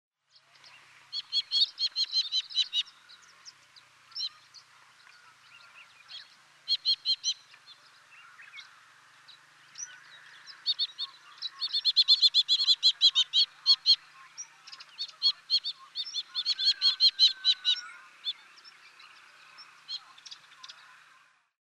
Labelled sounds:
Grey-rumped Swallow (Pseudhirundo griseopyga)
- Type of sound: call
- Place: River wetland east of Mbala, Northern province, Zambia
- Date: 2016-09-16 10:00